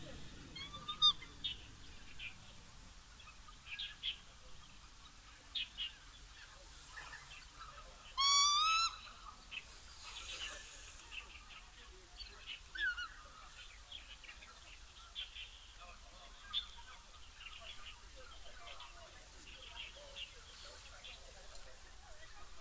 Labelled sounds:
Northern Lapwing (Vanellus vanellus)
- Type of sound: call
- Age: adult
- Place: Changhu Pond, Jiujiang, Jiangxi, China
- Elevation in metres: 20
- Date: 2023-12-12 14:45